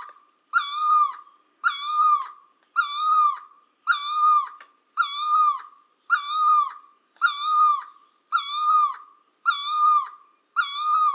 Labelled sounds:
Great Barbet (Psilopogon virens)
- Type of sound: song